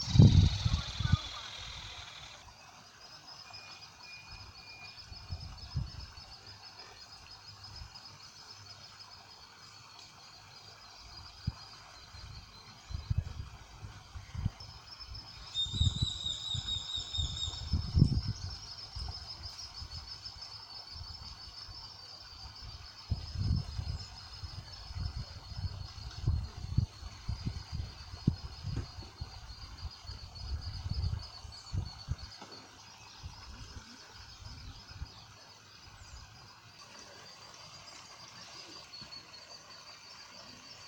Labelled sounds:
Least Grebe (Tachybaptus dominicus)
- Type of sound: song
- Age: adult, nestling
- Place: Royal Decameron Golf Course, Coclé Province, Panama
- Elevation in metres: 20
- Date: 2021-07-08 09:02
- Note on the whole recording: Adult in first few seconds of recording (with a human voice); the rest are juveniles peeping as they paddled around, following their parent